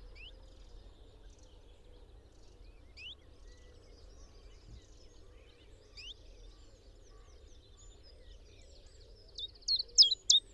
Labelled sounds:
Common Chiffchaff (Phylloscopus collybita)